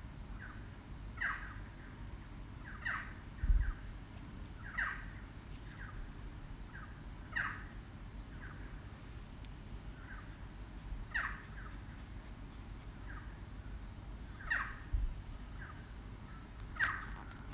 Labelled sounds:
Little Friarbird (Philemon citreogularis)
- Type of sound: call